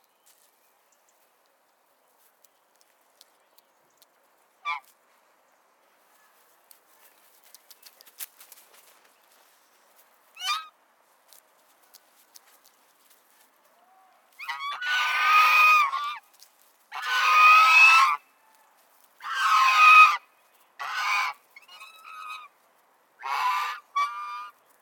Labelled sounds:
Swan Goose (Anser cygnoides)
- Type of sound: alarm call